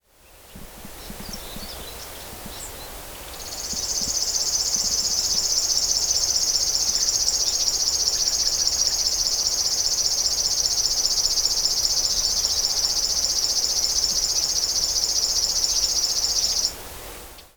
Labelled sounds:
River Warbler (Locustella fluviatilis)
- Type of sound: song
- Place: L'viv, Pustomytivs'kyi district, Lviv Oblast, Ukraine
- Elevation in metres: 320
- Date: 2017-06-20 09:00